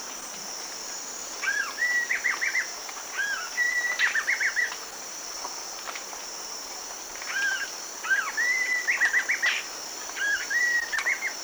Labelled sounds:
Coraya Wren (Pheugopedius coraya)